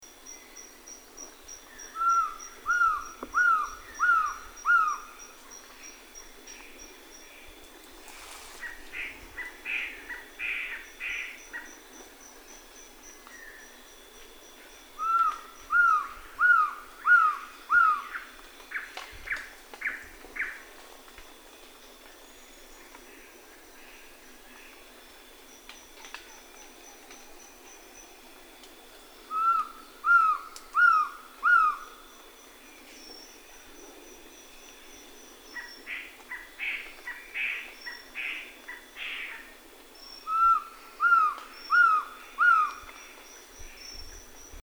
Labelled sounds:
Black-throated Trogon (Trogon rufus)
- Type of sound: song
- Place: Novo Repartimento, Pará, Brazil
- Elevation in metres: 90
- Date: 2017-06-18 08:30